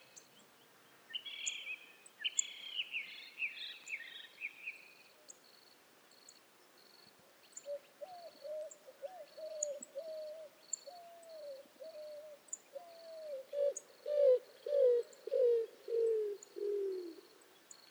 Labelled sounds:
Greater Roadrunner (Geococcyx californianus)
- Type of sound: song